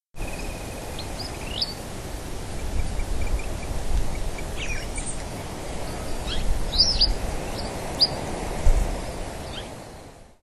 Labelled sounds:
Scarlet Flycatcher (Pyrocephalus rubinus)
- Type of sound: song
- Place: Colonia Lavalleja- Salto - Río Arapey Chico, Uruguay
- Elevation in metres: 90
- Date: 2017-11-05 07:30